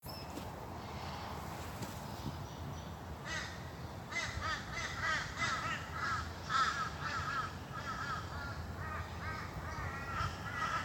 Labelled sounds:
Torresian Crow (Corvus orru)
- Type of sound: call
- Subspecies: cecilae
- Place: Aspley, Brisbane City, Queensland, Australia
- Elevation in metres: 30
- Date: 2020-06-19 09:22